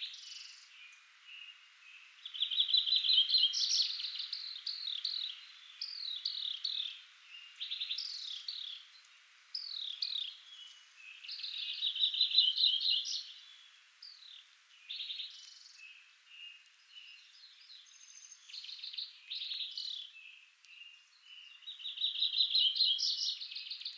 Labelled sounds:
Audubon's Warbler (Setophaga auduboni)
- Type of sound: song